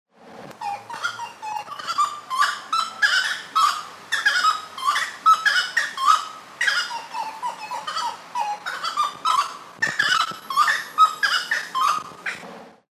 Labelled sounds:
Grey-cowled Wood Rail (Aramides cajaneus)
- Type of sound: song
- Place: Brazil, Rio de Janeiro, Rio de Janeiro, Lagoas de Barra de Tijuca de
- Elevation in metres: 7
- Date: 2012-03-02 15:45
- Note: grupo